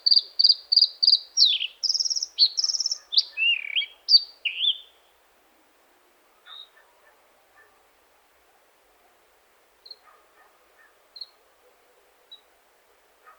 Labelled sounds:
Bluethroat (Luscinia svecica)
- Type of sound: song